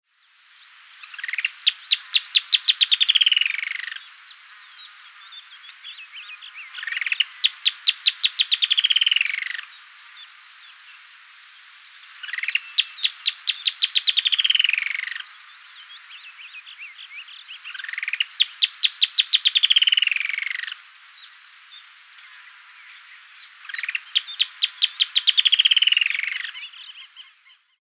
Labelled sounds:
Curve-billed Reedhaunter (Limnornis curvirostris)
- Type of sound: song
- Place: Otamendi, Campana, Buenos Aires, Argentina
- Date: 2001-11-21